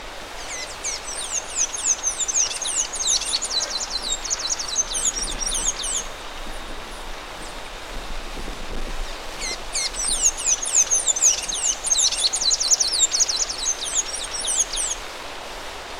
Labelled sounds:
Blue-grey Tanager (Thraupis episcopus)
- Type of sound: song
- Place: Camturama area, Amazonas 50 -, Venezuela
- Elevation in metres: 100
- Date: 1997-03-28 17:00